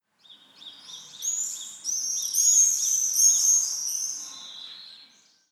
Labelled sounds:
Common Swift (Apus apus)
- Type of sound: flight call
- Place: Cordes-sur-Ciel, Tarn, Occitanie, France
- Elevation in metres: 280
- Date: 2020-05-06 09:00